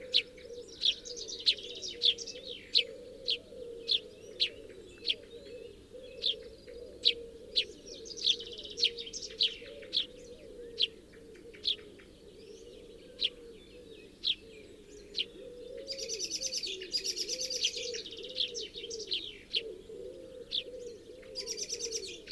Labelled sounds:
Eurasian Tree Sparrow (Passer montanus)
- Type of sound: call